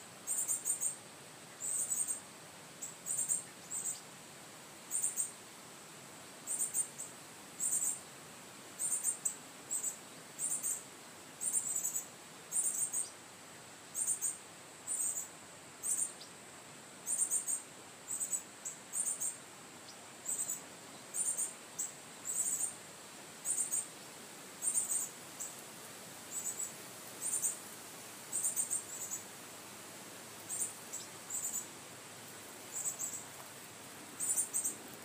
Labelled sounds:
Northern Cardinal (Cardinalis cardinalis)
- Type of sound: begging call